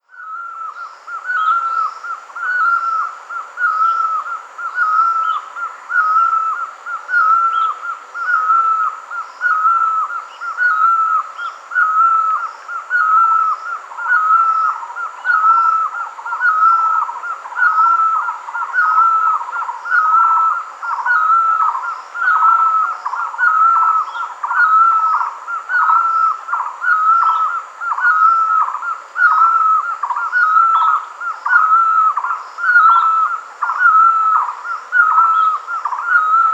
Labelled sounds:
Great Barbet (Psilopogon virens)
- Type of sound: duet, song
- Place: Phu Chi Dao, Wiang Kaen District, Chiang Rai, Thailand
- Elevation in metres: 1620
- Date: 2023-02-05 13:52